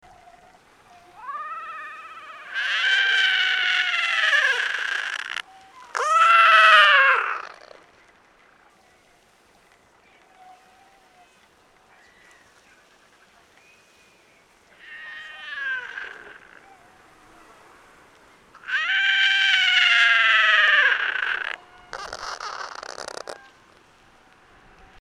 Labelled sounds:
Northern Giant Petrel (Macronectes halli)
- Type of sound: call
- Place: Prion Island, South Georgia, United Kingdom
- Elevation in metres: 0
- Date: 2015-02-13 16:00
- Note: natural vocalization; calls from the same pair as in XC254063